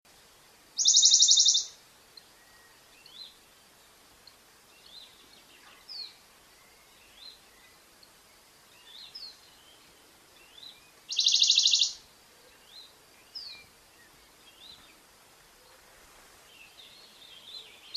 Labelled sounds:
Western Bonelli's Warbler (Phylloscopus bonelli)
- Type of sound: song
- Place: Sezelhe, Montalegre, Vila Real, Portugal
- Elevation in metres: 1000
- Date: 2019-06-15 10:58